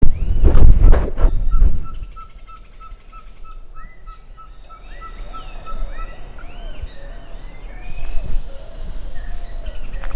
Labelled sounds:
Ferruginous Pygmy Owl (Glaucidium brasilianum)
- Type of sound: song
- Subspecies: ridgwayi
- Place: Provincia de Guanacaste, Costa Rica
- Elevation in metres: 70
- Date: 2017-01-22 06:00